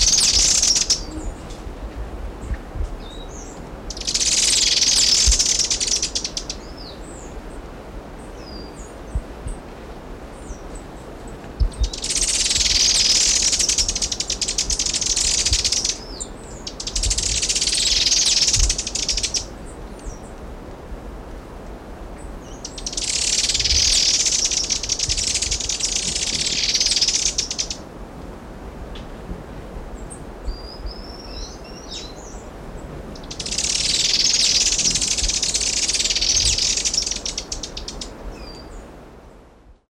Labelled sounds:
Superciliaried Hemispingus (Thlypopsis superciliaris)
- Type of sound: duet